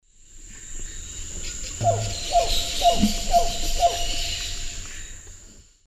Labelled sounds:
Sungrebe (Heliornis fulica)
- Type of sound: call
- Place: Orellana: Laguna Añangu ('Napo Wildlife Center'), s-bank Río Napo, Ecuador
- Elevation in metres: 225